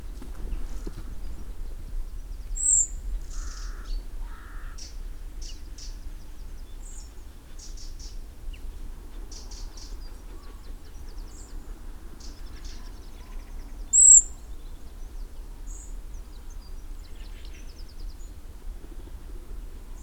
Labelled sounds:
Eurasian Treecreeper (Certhia familiaris)
- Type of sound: call
- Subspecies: britannica
- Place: Ryedale District (near West Lutton), North Yorkshire, England, United Kingdom
- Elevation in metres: 100
- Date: 2011-11-19 08:49
- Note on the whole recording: Treecreeper calls ... not filtered ... parabolic ... windy